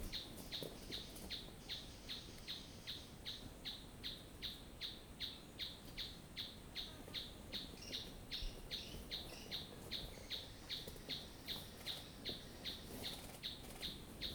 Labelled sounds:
Rock Tapaculo (Scytalopus petrophilus)
- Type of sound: song
- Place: Catas Altas, Minas Gerais, Brazil
- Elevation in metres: 1300
- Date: 2019-10-25 16:25